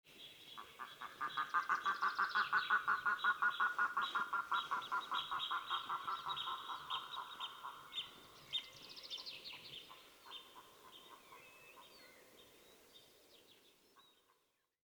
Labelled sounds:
Parrot Crossbill (Loxia pytyopsittacus)
- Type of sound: flight call
- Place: Tivedens National Park, Västergötland, Sweden
- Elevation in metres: 170
- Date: 2014-04-05 06:45
- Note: Flight call Red-throated Loon